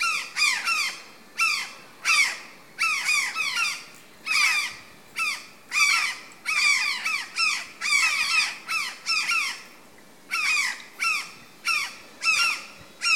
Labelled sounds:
Azure Jay (Cyanocorax caeruleus)
- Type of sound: alarm call